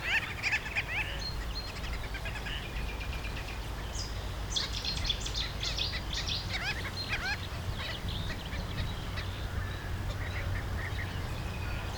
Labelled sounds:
Gull-billed Tern (Gelochelidon nilotica)
- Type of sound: call